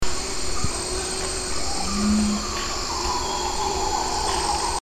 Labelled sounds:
Amazonian Umbrellabird (Cephalopterus ornatus)
- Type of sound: call
- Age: adult, uncertain
- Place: Rio Javarí, AM. Reserva Natural Palmarí, Brazil
- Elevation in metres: 80
- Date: 2020-09-23 10:30